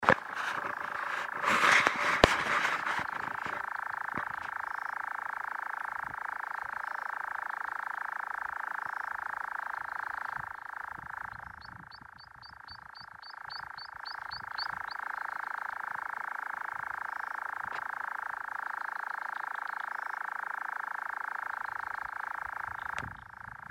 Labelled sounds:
Rufous-cheeked Nightjar (Caprimulgus rufigena)
- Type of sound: call
- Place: Cypherwater, Brandfort, Free State, South Africa
- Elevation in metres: 1400
- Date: 2016-09-20 19:00
- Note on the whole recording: recorded with voice recorder. calling in evening